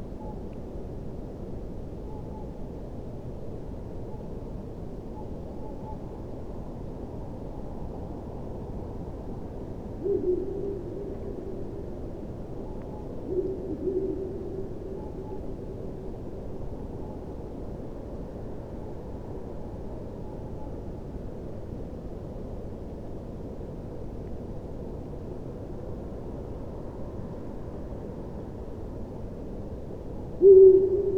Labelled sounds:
Ural Owl (Strix uralensis)
- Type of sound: song